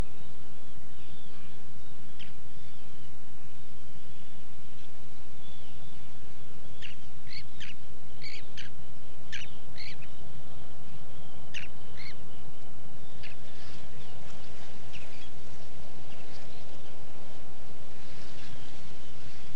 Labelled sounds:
Roseate Tern (Sterna dougallii)
- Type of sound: nocturnal flight call
- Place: Carne, Wexford, County Wexford, Ireland
- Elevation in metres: 0
- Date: 2022-07-11 02:30